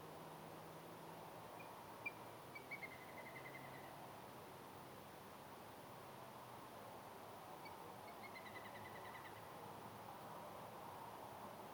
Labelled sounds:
Little Grebe (Tachybaptus ruficollis)
- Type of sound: flight call, nocturnal flight call
- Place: Nairn, Laikenbuie farm, United Kingdom
- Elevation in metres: 70
- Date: 2019-05-09 23:30